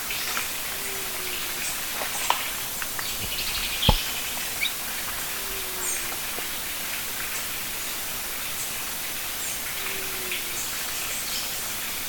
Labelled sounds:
Ruddy Quail-Dove (Geotrygon montana)
- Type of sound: song
- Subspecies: martinica
- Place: Quilesse Forest Reserve, west of Micoud, St. Lucia, St Lucia
- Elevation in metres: 270
- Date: 1994-04-25